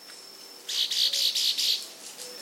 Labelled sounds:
Chestnut-bellied Euphonia (Euphonia pectoralis)
- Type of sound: call
- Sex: male
- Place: Reserva Biológica das Perobas, Tuneiras do Oeste, Brazil
- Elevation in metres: 500
- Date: 2019-10-12 07:30